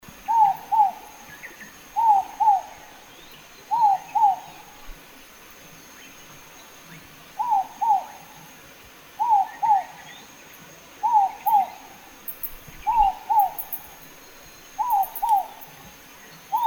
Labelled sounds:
Inca Dove (Columbina inca)
- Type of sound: song
- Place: La Paz Department, Honduras
- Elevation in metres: 600
- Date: 2019-08-17 07:30
- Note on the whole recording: Grabado con Olympus LS P4 a uno 4 metros de distancia